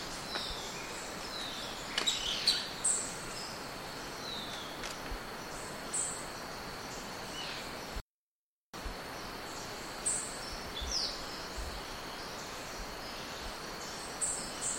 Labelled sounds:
Golden-headed Manakin (Ceratopipra erythrocephala)
- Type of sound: song